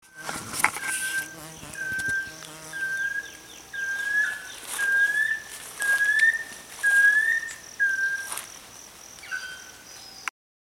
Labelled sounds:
Uniform Crake (Amaurolimnas concolor)
- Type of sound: call, song
- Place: Reserva Natural Salto Morato, Guaraqueçaba, Paraná, Brazil
- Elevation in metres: 30
- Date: 2015-12-13 07:00
- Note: Gravação Durante Monitoramento de Aves, realizado pela SAVE Brasil